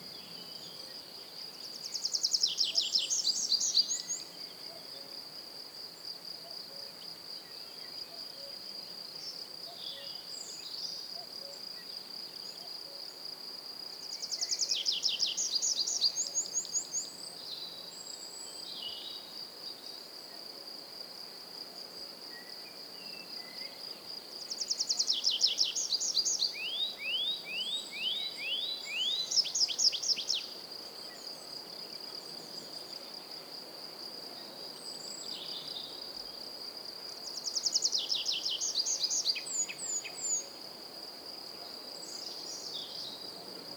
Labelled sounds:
Tree Pipit (Anthus trivialis)
- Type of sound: song